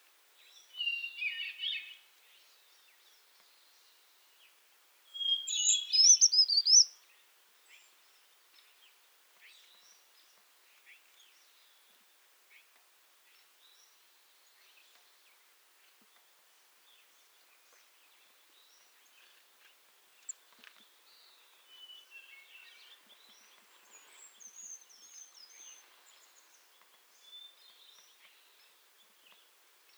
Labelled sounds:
Brown Creeper (Certhia americana)
- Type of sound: song